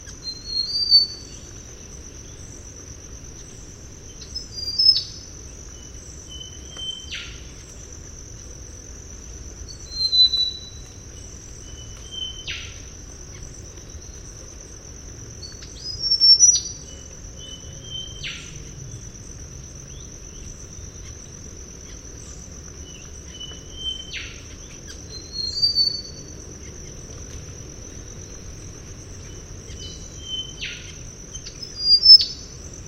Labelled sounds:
Mountain Tailorbird (Phyllergates cucullatus)
- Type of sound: song
- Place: Tomohon Timur, Kota Tomohon, Sulawesi Utara, Indonesia
- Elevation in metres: 1200
- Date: 2017-07-31 06:30